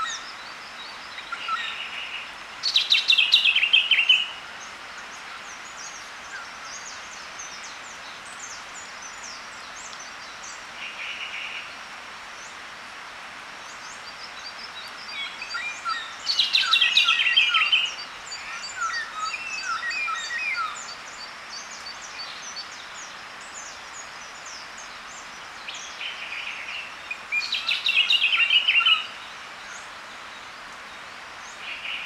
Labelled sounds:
Slaty Robin (Peneothello cyanus)
- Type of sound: song